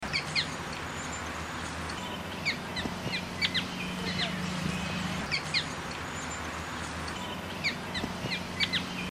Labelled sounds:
Suiriri Flycatcher (Suiriri suiriri)
- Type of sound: song
- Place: Brasilia, Federal District, Brazil
- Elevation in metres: 1100
- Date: 2013-11-06 08:30